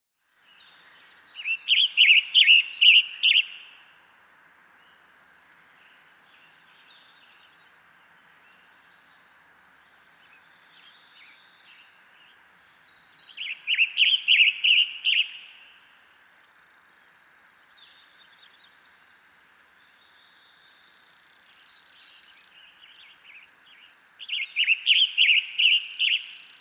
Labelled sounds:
Western Tanager (Piranga ludoviciana)
- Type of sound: song
- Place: Libby Creek Road, Libby, Montana, United States
- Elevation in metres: 900
- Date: 2011-06-03 07:32